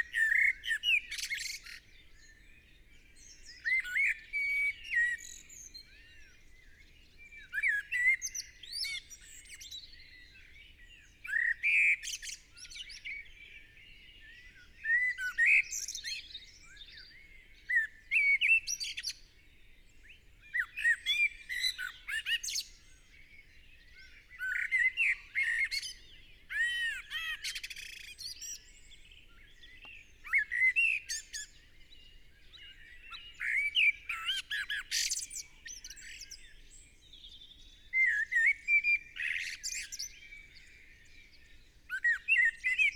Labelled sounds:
Common Blackbird (Turdus merula)
- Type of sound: song